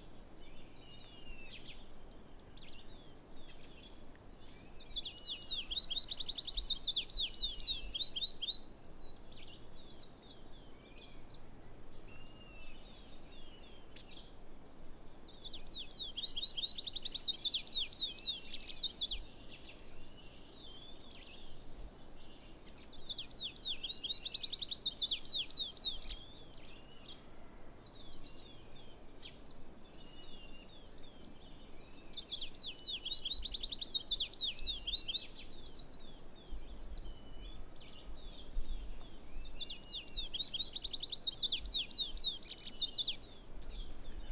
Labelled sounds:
Variable Seedeater (Sporophila corvina)
- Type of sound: song